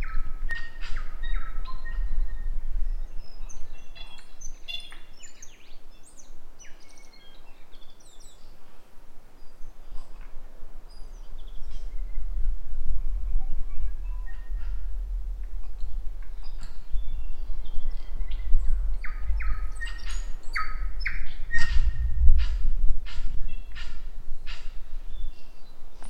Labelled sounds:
Tui (Prosthemadera novaeseelandiae)